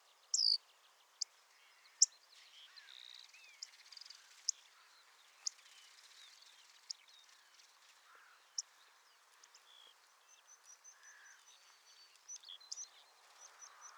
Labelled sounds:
Corn Bunting (Emberiza calandra)
- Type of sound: birds chasing each other, flight call, plik, trill
- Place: Chavenay, Yvelines, Île-de-France, France
- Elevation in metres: 130
- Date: 2020-05-08 09:00